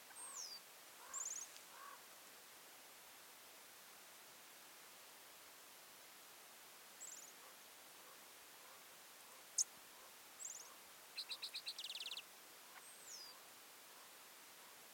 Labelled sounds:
Spotted Towhee (Pipilo maculatus)